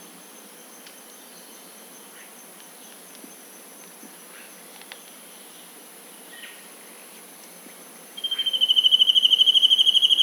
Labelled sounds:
Spot-backed Antshrike (Hypoedaleus guttatus)
- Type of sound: song